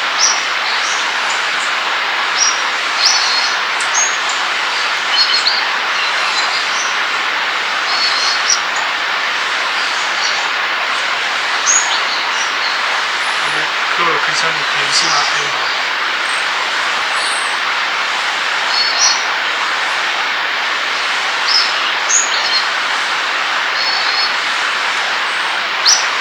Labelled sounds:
Orange-bellied Euphonia (Euphonia xanthogaster)
- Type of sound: call